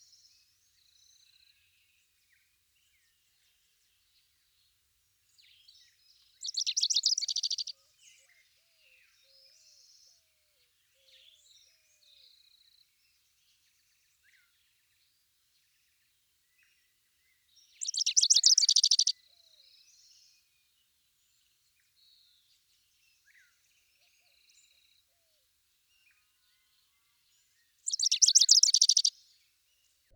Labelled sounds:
Rufous-crowned Sparrow (Aimophila ruficeps)
- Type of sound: song